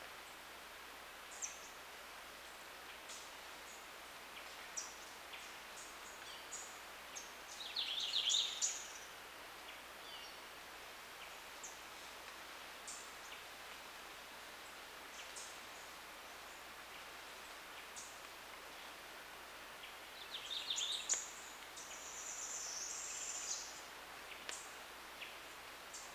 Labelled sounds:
Rufous-naped Greenlet (Pachysylvia semibrunnea)
- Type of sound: song